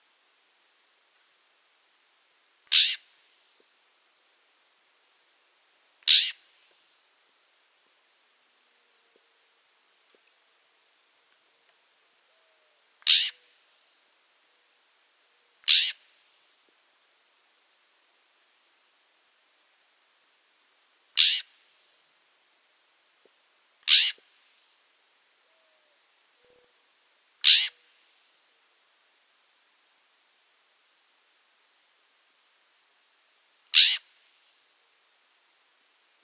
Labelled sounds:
California Scrub Jay (Aphelocoma californica)
- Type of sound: call